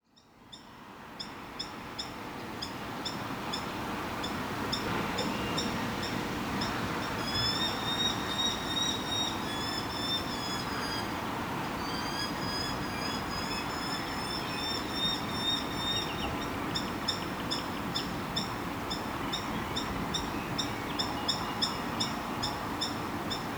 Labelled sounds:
Eurasian Hobby (Falco subbuteo)
- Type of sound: call, song
- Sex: female, male
- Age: adult
- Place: Mosciano Sant'Angelo (near Maggi), Province of Teramo, Abruzzo, Italy
- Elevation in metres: 120
- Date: 2023-05-08 13:30
- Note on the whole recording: Male trying to lure the female at a Hooded crow nest (the crow quickly escaped) on a tall poplar